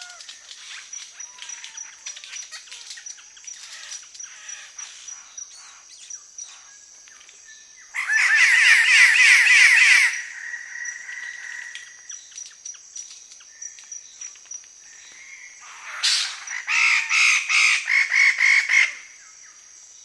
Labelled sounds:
Standardwing (Semioptera wallacii)